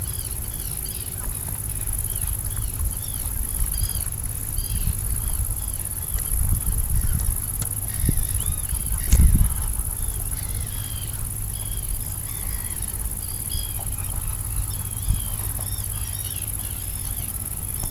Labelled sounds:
Common Tern (Sterna hirundo)
- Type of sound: call
- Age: adult
- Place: Arrondissement Mechelen (near Bornem), Antwerp, Flanders, Belgium
- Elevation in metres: 0
- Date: 2022-08-03 20:34
- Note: Recorded with recforge II pro on smartphone. 4 common terns bickering over some food one had caught